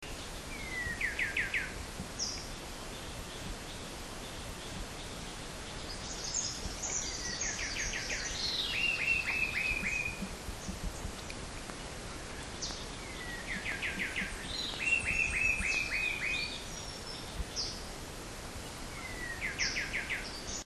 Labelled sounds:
Grey-capped Warbler (Eminia lepida)
- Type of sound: duet, song
- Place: Gwassi Hills, Kenya
- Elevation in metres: 2000
- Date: 2011-01-19 12:00